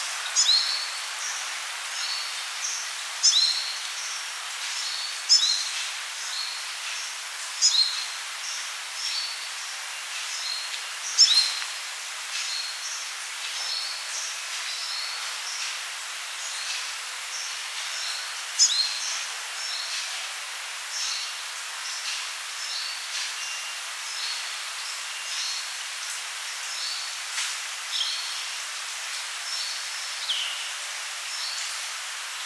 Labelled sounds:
Olive-backed Sunbird (Cinnyris jugularis)
- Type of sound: song
- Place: West Coast Area, Singapore
- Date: 2021-12-24 13:59